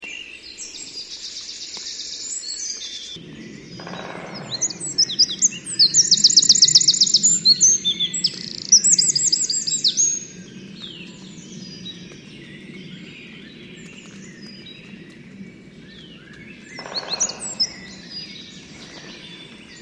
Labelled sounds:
Black Woodpecker (Dryocopus martius)
- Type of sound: drumming
- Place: Vaux-en-Bugey, Ain, Auvergne-Rhône-Alpes, France
- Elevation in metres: 600
- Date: 2018-04-12 08:00